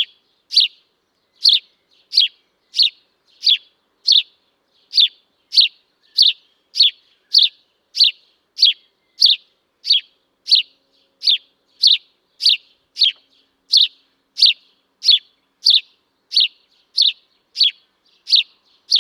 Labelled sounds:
House Sparrow (Passer domesticus)
- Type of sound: song